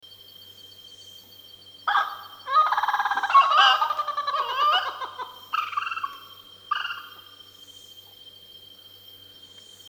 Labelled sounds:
Orange-footed Scrubfowl (Megapodius reinwardt)
- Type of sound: call
- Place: Lake Eacham, Atherton Tableland Qld, Australia
- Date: 2011-12-22 03:43